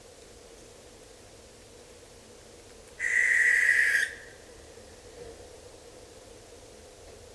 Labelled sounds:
Western Barn Owl (Tyto alba)
- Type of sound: call
- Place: la Ville Allio Plourhan, Côtes-d'Armor, Bretagne, France
- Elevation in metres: 80
- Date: 2022-04-24 23:30